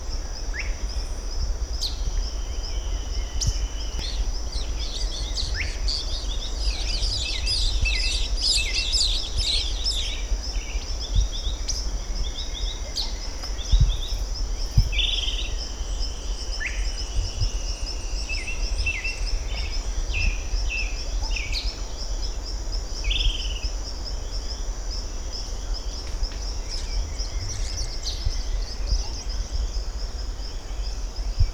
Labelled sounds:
White-collared Swift (Streptoprocne zonaris)
- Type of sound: song
- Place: Amazonia Lodge, Alto Madre de Dios, Peru
- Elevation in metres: 480
- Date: 2012-10-23 06:04